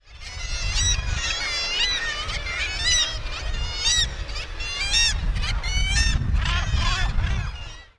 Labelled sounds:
Black-legged Kittiwake (Rissa tridactyla)
- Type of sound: call, flight call
- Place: Pinneberg (near Helgoland), Schleswig-Holstein, Germany
- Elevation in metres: 50
- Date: 2016-04-29 18:10
- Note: Call when flying by the colony at the cliffs